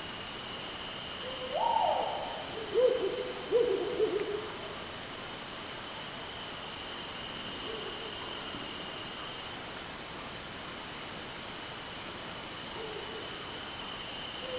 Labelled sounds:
African Wood Owl (Strix woodfordii)
- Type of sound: call